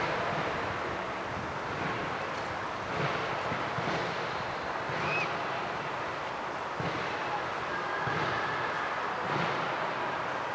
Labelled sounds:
Water Rail (Rallus aquaticus)
- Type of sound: nocturnal flight call
- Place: Premià de Mar, Spain
- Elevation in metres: 0
- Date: 2023-10-24 20:00